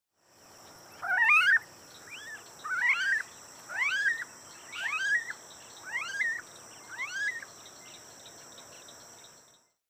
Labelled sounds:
Smooth-billed Ani (Crotophaga ani)
- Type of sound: call, flight call
- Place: Arthur R. Mitchell Loxahatchee Natonal Wildlife Refuge, Palm Beach, Florida, United States
- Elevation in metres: 10
- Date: 2015-07-18 07:21